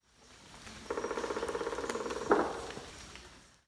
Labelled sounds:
Pale-billed Woodpecker (Campephilus guatemalensis)
- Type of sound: drumming
- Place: Gran Plaza (near Tikal), Petén, Guatemala
- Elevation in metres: 300
- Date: 2017-12-05 07:00
- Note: Bird Seen? I didn't actually see it, but others did, so I think "Yes" is the correct response. Note that a Lineated Woodpecker also is in this recording. The "double knock" of the Pale-billed is toward the end of the drum of the Lineated